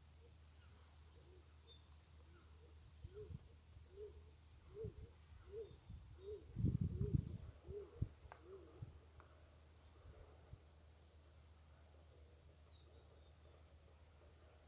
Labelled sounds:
Stock Dove (Columba oenas)
- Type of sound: song